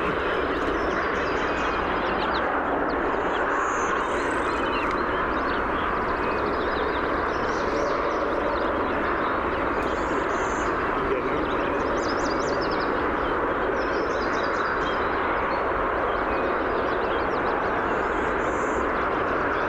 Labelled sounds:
Blue-winged Warbler (Vermivora cyanoptera)
- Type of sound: song